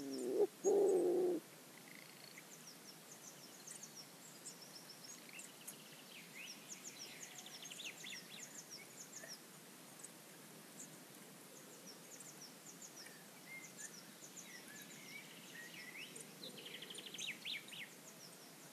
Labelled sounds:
Common Wood Pigeon (Columba palumbus)